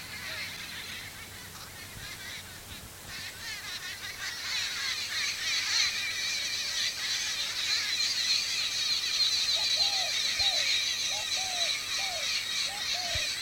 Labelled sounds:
Large Grey Babbler (Argya malcolmi)
- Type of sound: call